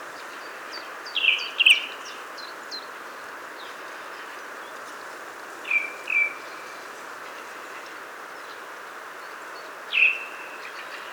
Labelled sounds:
Ring Ouzel (Turdus torquatus)
- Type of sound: song